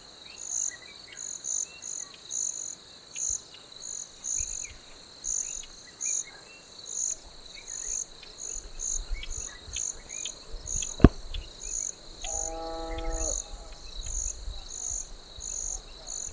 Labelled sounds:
Lesser Seedcracker (Pyrenestes minor)
- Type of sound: call
- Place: Sanje, Morogoro, Tanzania
- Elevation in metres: 340
- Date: 2015-09-21 08:30